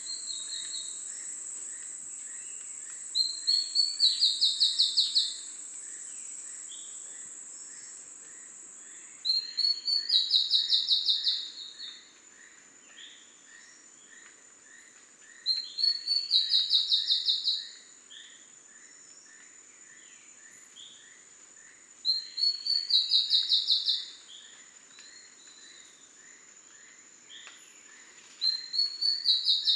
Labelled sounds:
Dull-mantled Antbird (Sipia laemosticta)